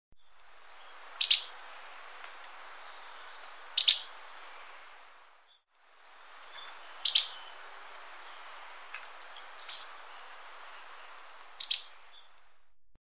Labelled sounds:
Streak-headed Antbird (Drymophila striaticeps)
- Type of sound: call
- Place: Pichincha: Mindo area, Ecuador
- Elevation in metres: 1700